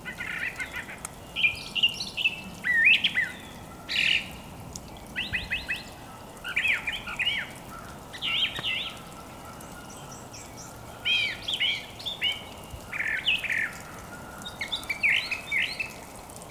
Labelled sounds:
Brown Thrasher (Toxostoma rufum)
- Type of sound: song